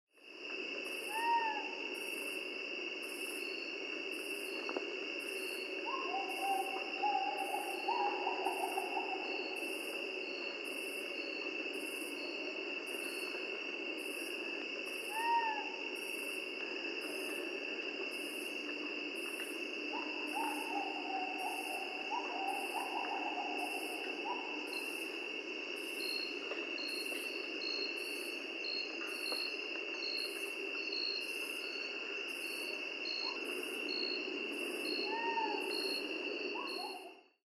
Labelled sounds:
Reddish Scops Owl (Otus rufescens)